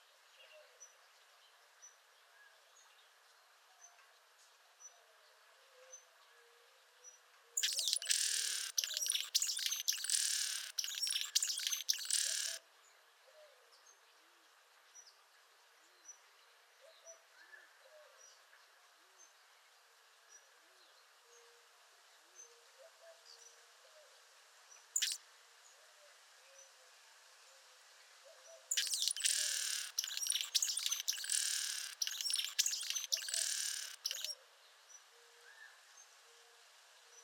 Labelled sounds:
Blue-throated Mountaingem (Lampornis clemenciae)
- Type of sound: song